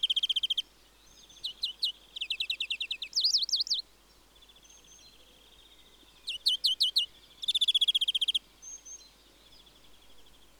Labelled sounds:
European Greenfinch (Chloris chloris)
- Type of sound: song